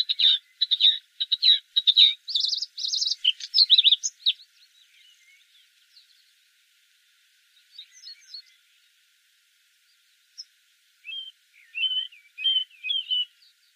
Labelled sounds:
Bluethroat (Luscinia svecica)
- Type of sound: song